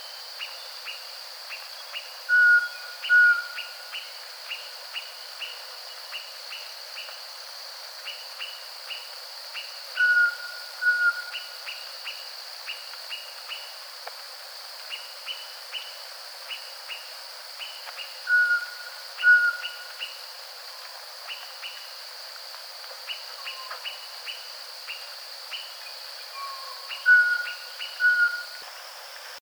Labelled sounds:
Tamaulipas Pygmy Owl (Glaucidium sanchezi)
- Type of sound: song
- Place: Tamaulipas, Rancho del Cielo, Mexico
- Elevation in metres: 1100
- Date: 1989-08-15